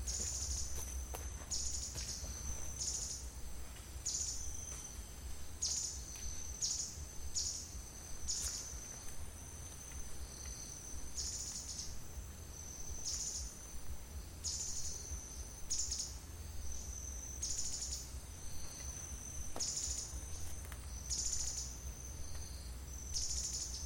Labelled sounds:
Grey-headed Canary-flycatcher (Culicicapa ceylonensis)
- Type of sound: alarm call